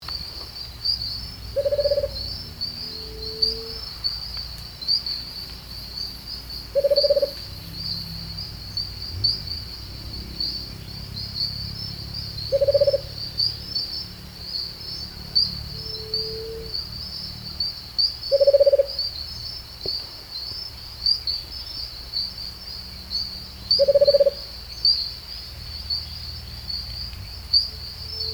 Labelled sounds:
Rufous-capped Motmot (Baryphthengus ruficapillus)
- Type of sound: call, song
- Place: Reserva Ecológica de Guapi Açu (REGUA), RJ, Brazil
- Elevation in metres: 30
- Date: 2017-08-24 17:30